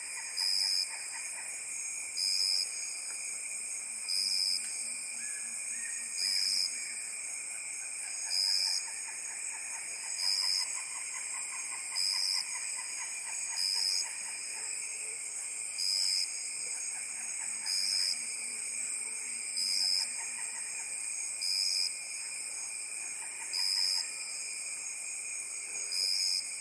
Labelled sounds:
Invisible Rail (Habroptila wallacii)
- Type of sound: alarm call